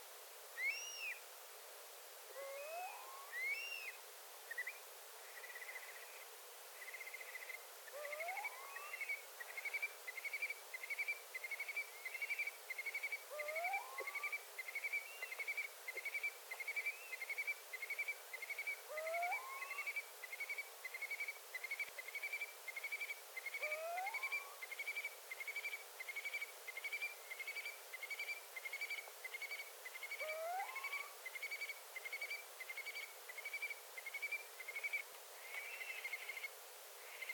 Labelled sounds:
Eurasian Stone-curlew (Burhinus oedicnemus)
- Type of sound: call, song
- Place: Campo de Belchite (near Vinaceite), Teruel, Aragón, Spain
- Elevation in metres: 240
- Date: 2015-03-08 02:00